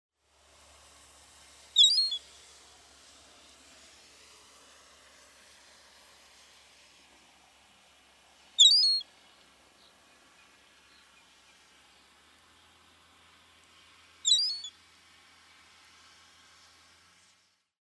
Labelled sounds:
Ring-billed Gull (Larus delawarensis)
- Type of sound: call
- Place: Parrish Park, Titusville, Brevard County, Florida, United States
- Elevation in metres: 0
- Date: 2014-03-06 11:57
- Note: adult in flock of a dozen gulls, seems to be begging